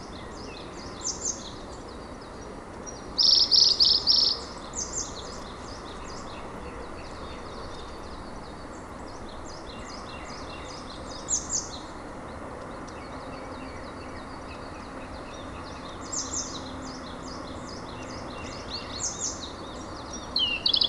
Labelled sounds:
Siberian Blue Robin (Larvivora cyane)
- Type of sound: song